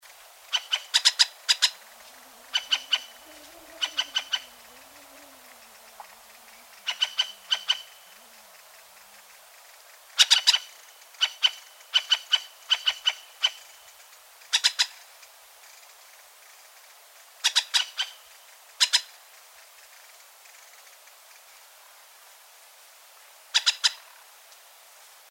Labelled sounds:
White-tailed Jay (Cyanocorax mystacalis)
- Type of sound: call
- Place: Sozoranga, Loja, Ecuador
- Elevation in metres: 1600
- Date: 2001-09-29 17:00